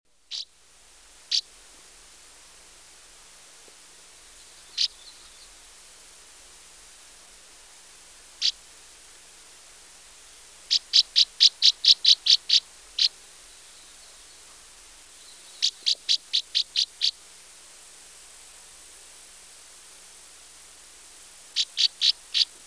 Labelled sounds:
Northern Rough-winged Swallow (Stelgidopteryx serripennis)
- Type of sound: song
- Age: adult
- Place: Camp McKinney Road, Oliver, British Columbia, Canada
- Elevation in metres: 1100
- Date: 1987-06-06 08:00
- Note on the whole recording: Mono recording using Sennheiser mic in 18'' parabola